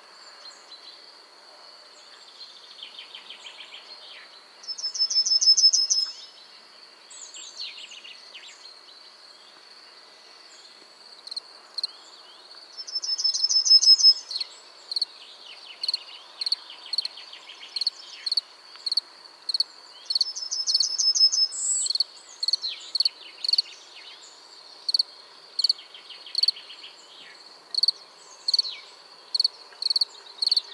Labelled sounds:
Yellowhammer (Emberiza citrinella)
- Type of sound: song